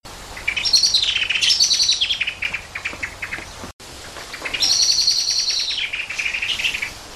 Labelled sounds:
Common Blackbird (Turdus merula)
- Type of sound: alarm call
- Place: Tréméven, Côtes-d'Armor, Bretagne, France
- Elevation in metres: 60
- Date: 2020-10-12 03:30